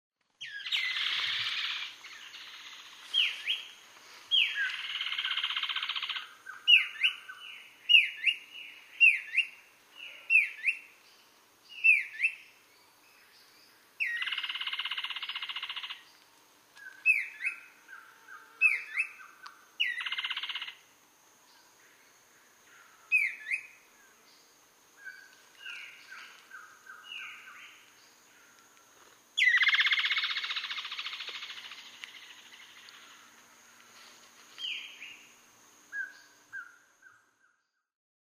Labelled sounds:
Varzea Schiffornis (Schiffornis major)